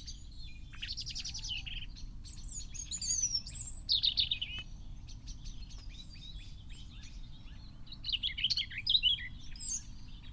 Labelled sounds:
European Robin (Erithacus rubecula)
- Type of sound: song